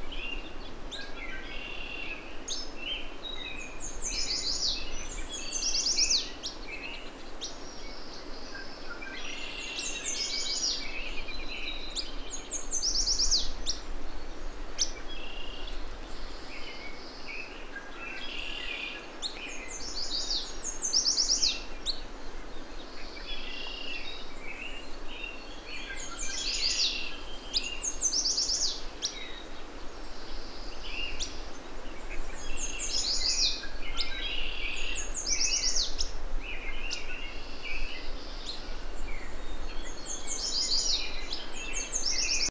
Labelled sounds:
Least Flycatcher (Empidonax minimus)
- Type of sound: call